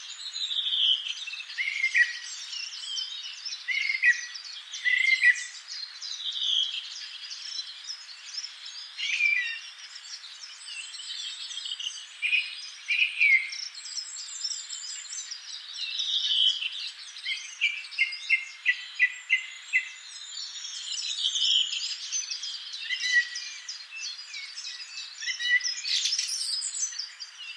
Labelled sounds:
Song Thrush (Turdus philomelos)
- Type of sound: song